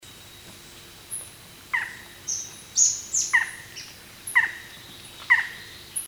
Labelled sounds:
Orange-crested Flycatcher (Myiophobus phoenicomitra)
- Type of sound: song
- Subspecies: phoenicomitra
- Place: Morona-Santiago: w-slope Cord. de Cutucú, Ecuador
- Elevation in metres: 1650
- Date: 2002-08-19 07:30